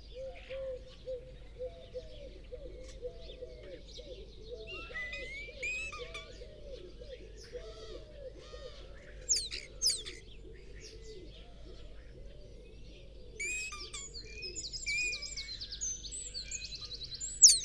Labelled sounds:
Common Starling (Sturnus vulgaris)
- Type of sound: call